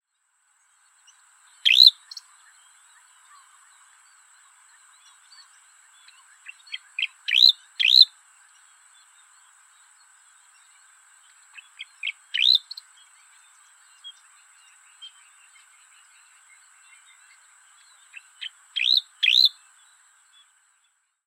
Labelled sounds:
Striated Grassbird (Megalurus palustris)
- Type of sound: call
- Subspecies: palustris
- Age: adult
- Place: Penampang Paddyfields, Sabah, Malaysia
- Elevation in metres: 0
- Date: 2023-10-29 16:30